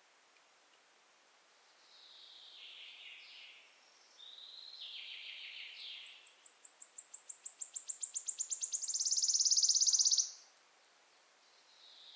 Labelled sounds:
Wood Warbler (Phylloscopus sibilatrix)
- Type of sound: song